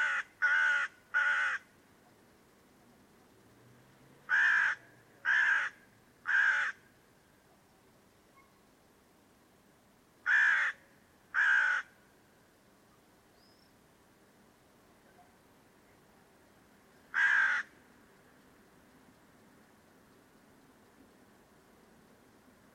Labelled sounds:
Hooded Crow (Corvus cornix)
- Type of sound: call